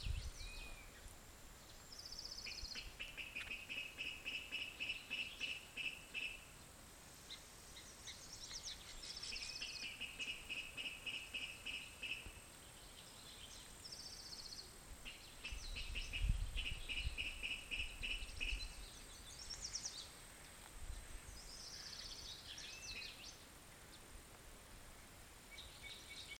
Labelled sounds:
Virginia Rail (Rallus limicola)
- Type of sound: call